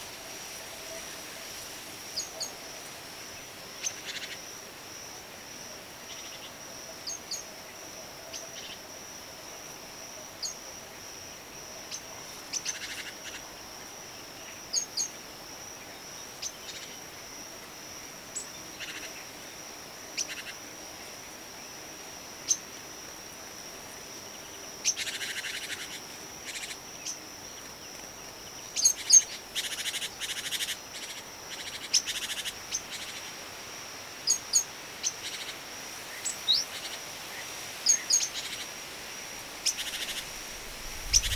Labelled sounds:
Great Tit (Parus major)
- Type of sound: song